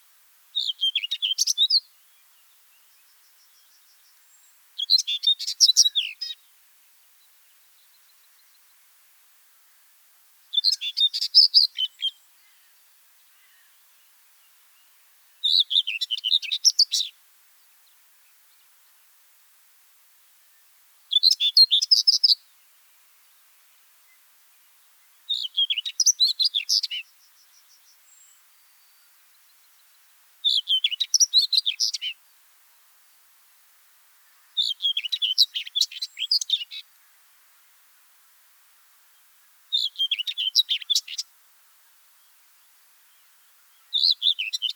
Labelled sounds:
Common Whitethroat (Curruca communis)
- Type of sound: song